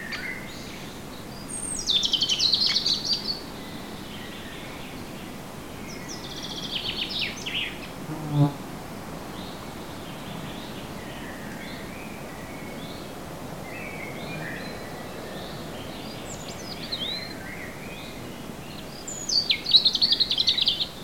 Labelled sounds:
European Robin (Erithacus rubecula)
- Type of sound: song